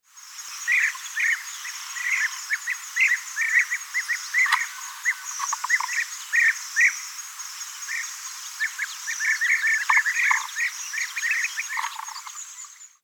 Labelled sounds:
European Bee-eater (Merops apiaster)
- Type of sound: call
- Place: Ruma National Park, Kenya
- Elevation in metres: 1250
- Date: 2014-11-06 18:15